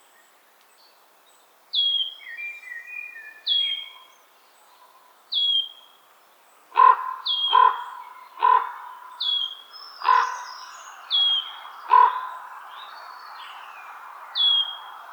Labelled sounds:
Northern Raven (Corvus corax)
- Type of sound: song